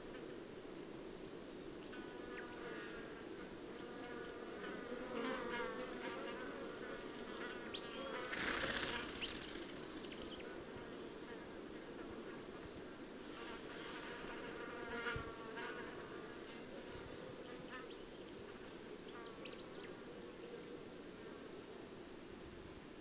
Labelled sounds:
Hazel Grouse (Tetrastes bonasia)